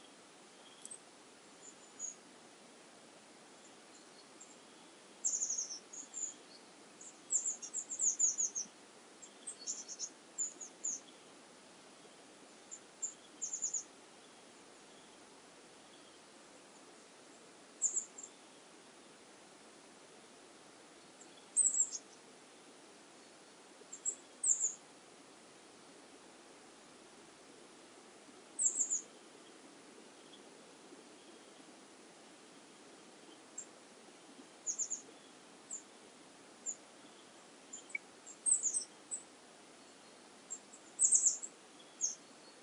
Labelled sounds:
European Crested Tit (Lophophanes cristatus)
- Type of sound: call